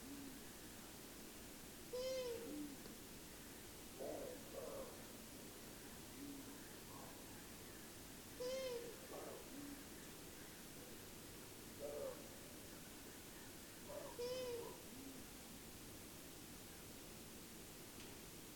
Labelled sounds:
Long-eared Owl (Asio otus)